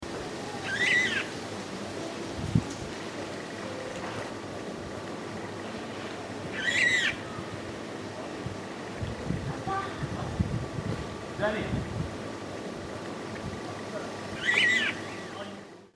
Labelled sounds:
Cape Starling (Lamprotornis nitens)
- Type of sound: call
- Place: Halali Camp, Etosha National Park, Namibia
- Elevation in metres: 1100
- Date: 2016-06-21 17:30
- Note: An individual calling from a tree in the Halali Camp's courtyard